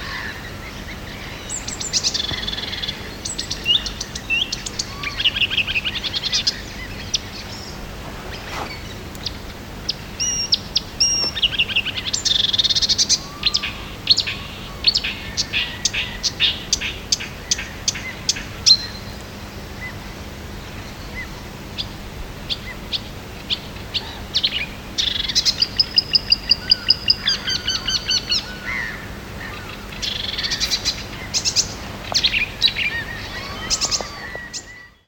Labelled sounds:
Marsh Warbler (Acrocephalus palustris)
- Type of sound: song